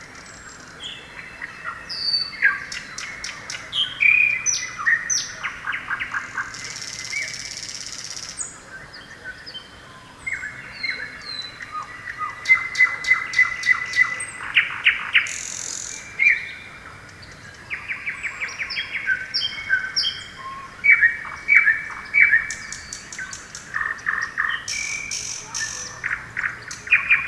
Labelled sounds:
Thrush Nightingale (Luscinia luscinia)
- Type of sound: song